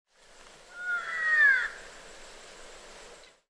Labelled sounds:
Sickle-billed Vanga (Falculea palliata)
- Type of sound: call
- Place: Ankarafantsika NP, Mahajanga, Madagascar
- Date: 2012-10-10 16:00